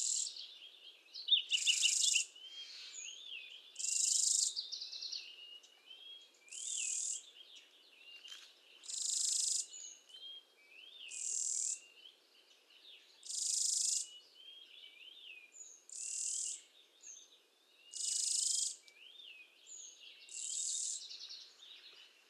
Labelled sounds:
Crescent-chested Warbler (Oreothlypis superciliosa)
- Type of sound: song